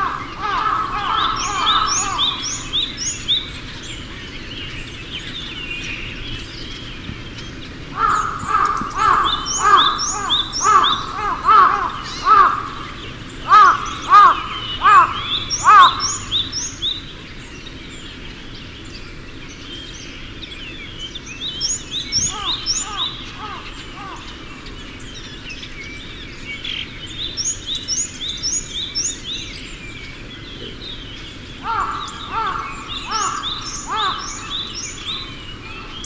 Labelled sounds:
Japanese Tit (Parus minor)